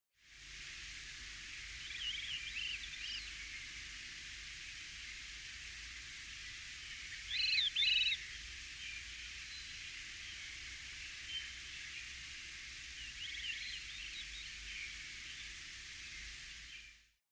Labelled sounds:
Veery (Catharus fuscescens)
- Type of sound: song
- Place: Elkins Park, PA, United States
- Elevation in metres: 60
- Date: 2012-05-13 03:13
- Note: song in nocturnal flight